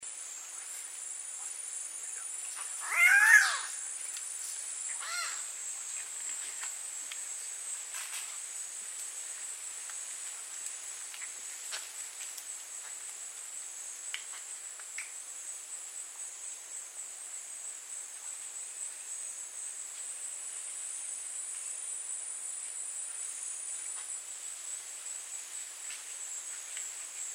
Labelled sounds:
Guianan Cock-of-the-rock (Rupicola rupicola)
- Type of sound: call
- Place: Presidente Figueiredo, Presidente Figueiredo, Amazonas, Brazil
- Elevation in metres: 110
- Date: 2015-09-07 16:30
- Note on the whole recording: Natural vocalizations from a lek (same as in XC286568) of >10 individuals perched 0-4m up in a patch of dense vine-like growth in short-stature campinarana forest. In this cut are a few louder sounds as well as clicks (mechanical?) and quiet vocalizations as the birds turned around on perches or switched perches. I tried to edit out most shutter-sounds of cameras, but some overlapped the vocalizations